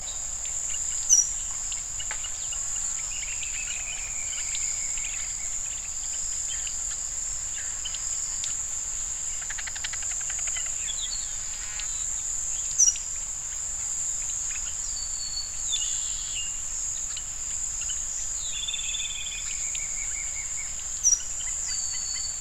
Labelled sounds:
White-headed Marsh Tyrant (Arundinicola leucocephala)
- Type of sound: call
- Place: Laguna Unare, Anzoategui 0 -, Venezuela
- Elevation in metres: 20
- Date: 2002-08-04 08:00